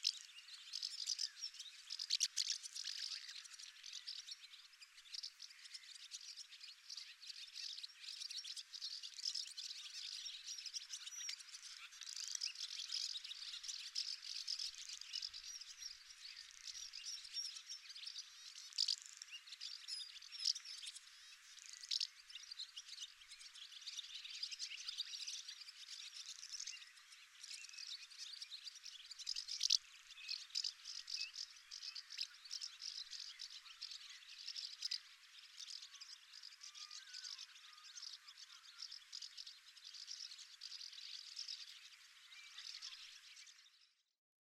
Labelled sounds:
Common House Martin (Delichon urbicum)
- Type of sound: call